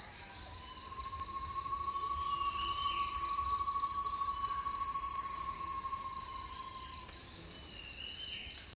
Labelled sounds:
Asian Barred Owlet (Glaucidium cuculoides)
- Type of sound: call
- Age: adult
- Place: Baan Maka Chalet, near Kaeng Krachan NP, Phetchaburi, Thailand
- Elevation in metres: 140
- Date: 2023-06-29 06:40